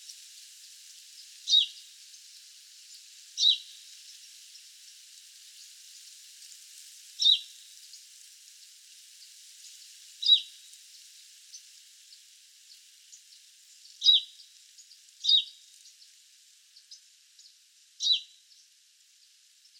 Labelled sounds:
Painted Whitestart (Myioborus pictus)
- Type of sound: dawn calling